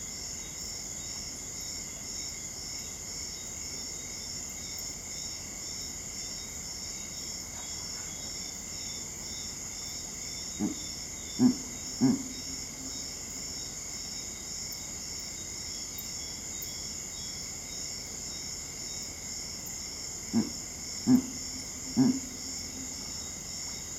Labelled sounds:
Verreaux's Eagle-Owl (Bubo lacteus)
- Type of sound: call